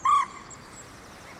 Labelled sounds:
Common Moorhen (Gallinula chloropus)
- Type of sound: call
- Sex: male
- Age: adult
- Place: Genneper Parken, Eindhoven, Noord-Brabant, Netherlands
- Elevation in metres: 20
- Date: 2023-02-04 11:44